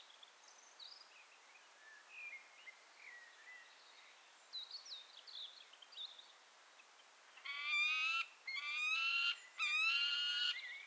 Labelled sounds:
Peregrine Falcon (Falco peregrinus)
- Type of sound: call